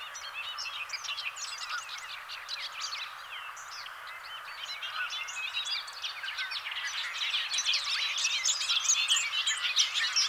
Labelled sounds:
Bobolink (Dolichonyx oryzivorus)
- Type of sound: song